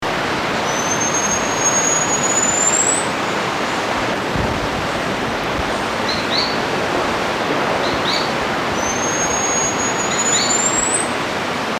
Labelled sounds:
Masked Fruiteater (Pipreola pulchra)
- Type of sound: song
- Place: Machu Picchu, Cuzco, Peru
- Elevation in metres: 2200
- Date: 2005-10-13 11:10